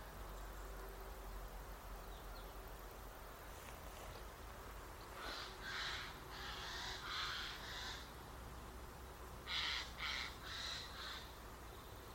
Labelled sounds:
Eurasian Jay (Garrulus glandarius)
- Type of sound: call